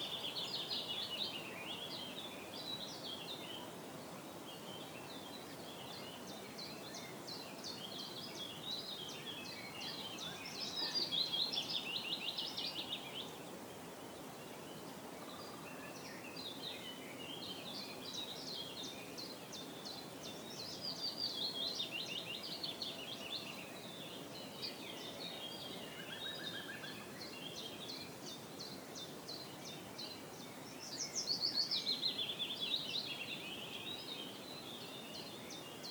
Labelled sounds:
Willow Warbler (Phylloscopus trochilus)
- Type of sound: song